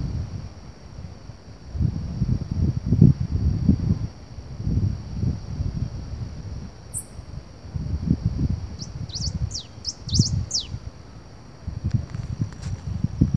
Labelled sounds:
Black-and-rufous Warbling Finch (Poospiza nigrorufa)
- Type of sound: song